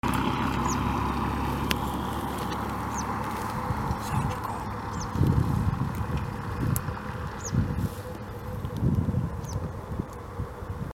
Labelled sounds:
Citrine Wagtail (Motacilla citreola)
- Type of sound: call
- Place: Lynemouth Flash, Northumberland, England, United Kingdom
- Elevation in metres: 10
- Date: 2017-05-12 17:00